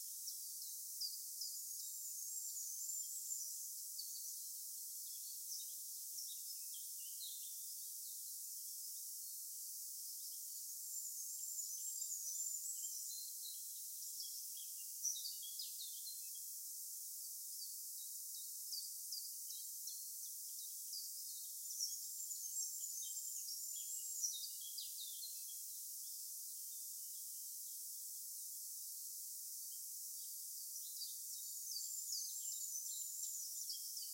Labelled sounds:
Goldcrest (Regulus regulus)
- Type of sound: song